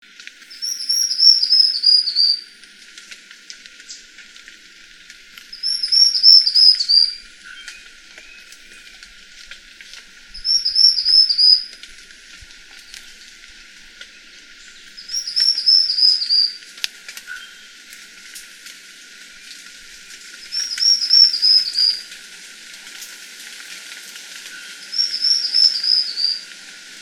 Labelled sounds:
Squamate Antbird (Myrmoderus squamosus)
- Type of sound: song
- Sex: male
- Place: São Miguel Arcanjo, São Paulo, Brazil
- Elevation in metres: 800
- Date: 2017-10-24 07:00
- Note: FCF2333 - Fonoteca Casa da Floresta